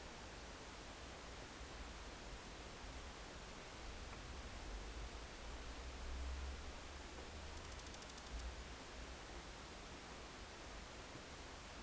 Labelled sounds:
Andros Bright Bush-cricket (Poecilimon klausgerhardi)
- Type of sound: calling song